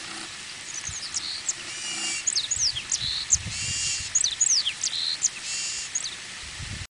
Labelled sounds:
Hellmayr's Pipit (Anthus hellmayri)
- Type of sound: song
- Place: Salete, Santa Catarina, Brazil
- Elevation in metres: 600
- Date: 2011-07-04 10:31
- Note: vocalization during flight